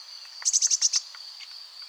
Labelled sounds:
Eurasian Blue Tit (Cyanistes caeruleus)
- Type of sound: call
- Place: Saint-Michel-en-Brenne, Indre, Centre-Val de Loire, étang Gorgeat, France
- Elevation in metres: 100
- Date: 2021-06-13 09:00